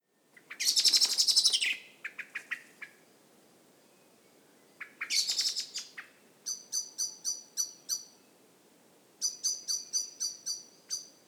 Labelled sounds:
Common Blackbird (Turdus merula)
- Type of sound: call
- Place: Sainte-Colombe-sur-Guette, Aude, Occitanie, France
- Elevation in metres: 1400
- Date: 2021-02-20 18:50
- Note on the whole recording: High-pass filtered (150Hz, 6dB). m10 + internal mics